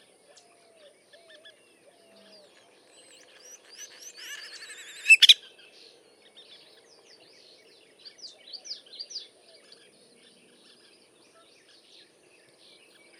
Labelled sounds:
Great-tailed Grackle (Quiscalus mexicanus)